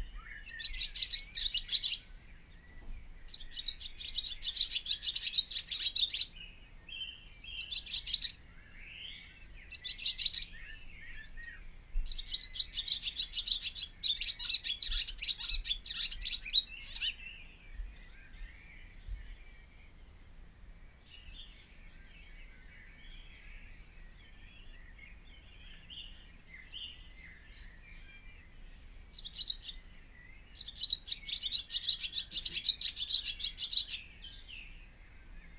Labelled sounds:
Barn Swallow (Hirundo rustica)
- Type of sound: song